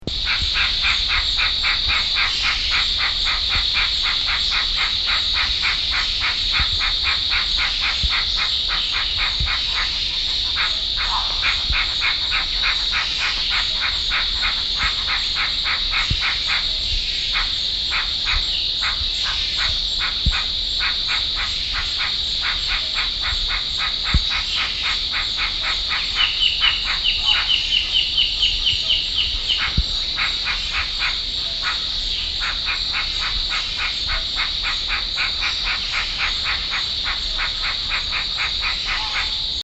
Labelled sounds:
Red-bearded Bee-eater (Nyctyornis amictus)
- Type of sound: song
- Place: Danum Valley Field Centre, Danum Valley, Sabah, Borneo, Malaysia